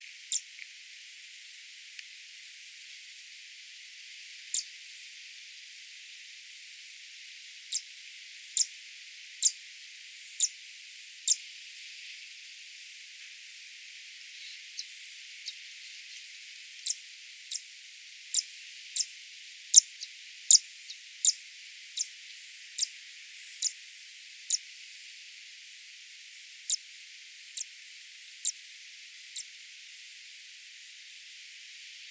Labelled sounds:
Zitting Cisticola (Cisticola juncidis)
- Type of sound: song
- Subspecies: neuroticus
- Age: juvenile
- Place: Phassouri Reed Beds, Akrotiri Peninsula, Cyprus
- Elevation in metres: 0
- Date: 2016-07-27 10:00
- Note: calls passing over into song, given first seated, then in song flight